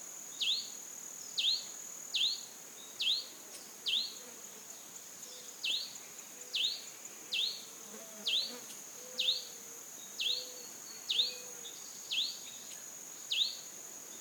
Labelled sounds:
Hutton's Vireo (Vireo huttoni)